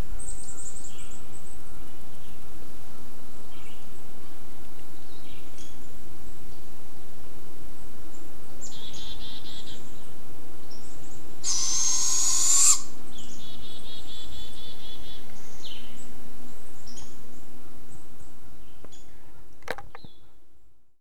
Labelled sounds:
Barred Owl (Strix varia)